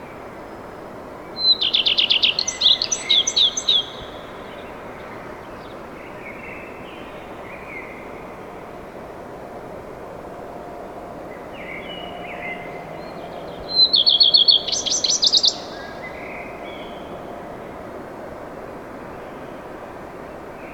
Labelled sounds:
Common Redstart (Phoenicurus phoenicurus)
- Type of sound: song